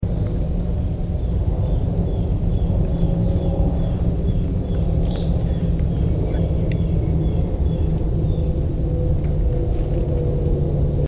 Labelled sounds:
Crescent-chested Puffbird (Malacoptila striata)
- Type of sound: song
- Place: Nazaré Paulista, São Paulo, Brazil
- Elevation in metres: 1000
- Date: 2014-03-19 06:00